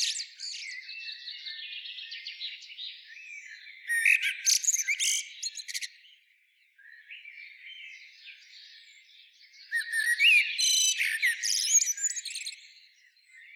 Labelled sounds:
Common Blackbird (Turdus merula)
- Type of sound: song